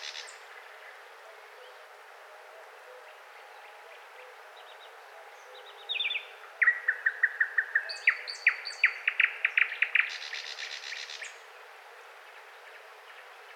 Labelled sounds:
Thrush Nightingale (Luscinia luscinia)
- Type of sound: song